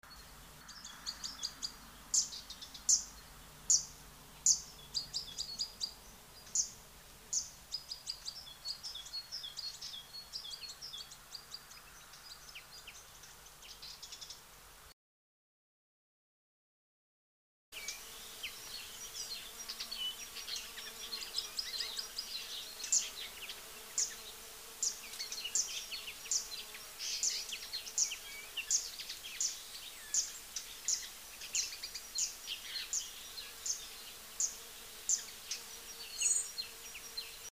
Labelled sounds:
Zitting Cisticola (Cisticola juncidis)
- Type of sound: call, song
- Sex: male
- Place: arroyo los centinales, hinojos, huelva, andalucía, Spain
- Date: 2016-01-26